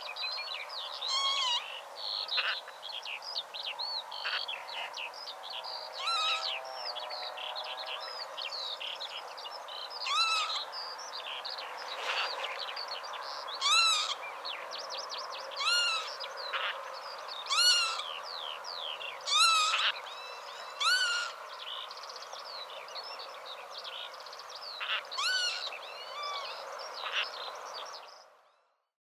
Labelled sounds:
Sociable Lapwing (Vanellus gregarius)
- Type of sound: flight call